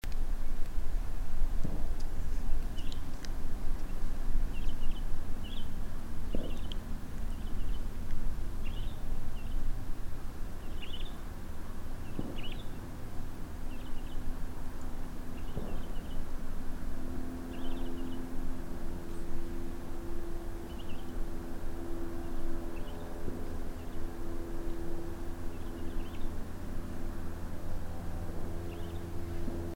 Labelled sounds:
Pine Grosbeak (Pinicola enucleator)
- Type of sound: call
- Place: Jocelyn Hill, Highlands, Vancouver Island, BC, Canada
- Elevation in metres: 350
- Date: 2013-01-19 14:37